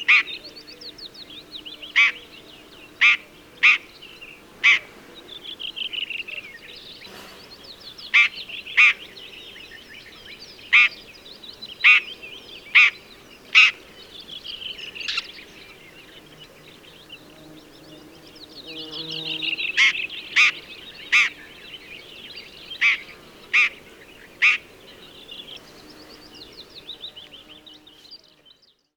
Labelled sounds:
Red-backed Shrike (Lanius collurio)